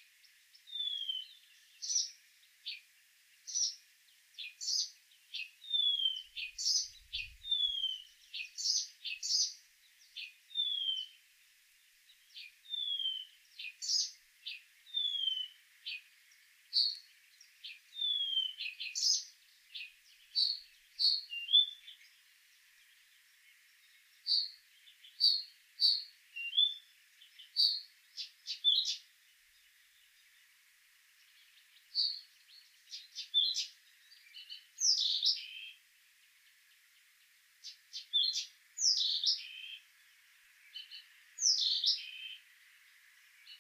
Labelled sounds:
Blyth's Reed Warbler (Acrocephalus dumetorum)
- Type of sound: song